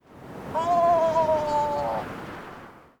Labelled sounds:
Zino's Petrel (Pterodroma madeira)
- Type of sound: call
- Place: Pico do Arieiro, Madeira, Portugal
- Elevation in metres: 1700
- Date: 2016-05-03 22:55